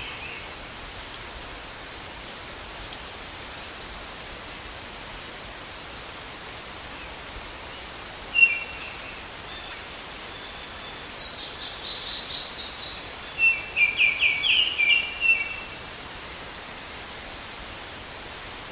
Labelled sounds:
Baltimore Oriole (Icterus galbula)
- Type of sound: song